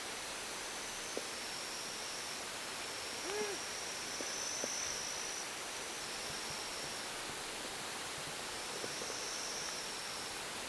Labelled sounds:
Stygian Owl (Asio stygius)
- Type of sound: call
- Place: Provincia de Chiquitos, Departamento de Santa Cruz, Bolivia
- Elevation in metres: 320
- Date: 2019-05-12 19:33